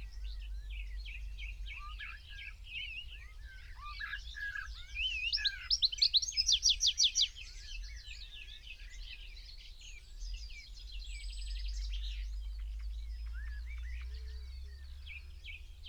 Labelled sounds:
European Goldfinch (Carduelis carduelis)
- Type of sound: song